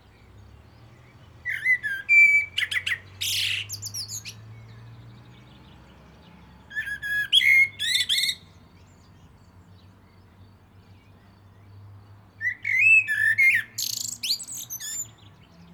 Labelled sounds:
Common Blackbird (Turdus merula)
- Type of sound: song